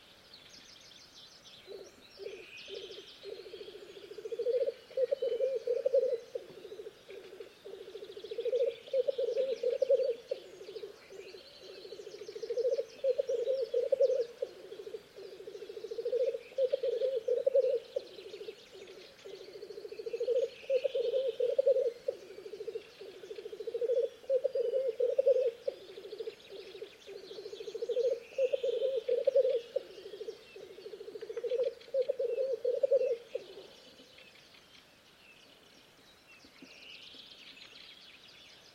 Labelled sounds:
Black Grouse (Lyrurus tetrix)
- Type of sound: song
- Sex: male
- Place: Vega, Nordland, Norway
- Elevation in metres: 100
- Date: 2015-05-11 22:00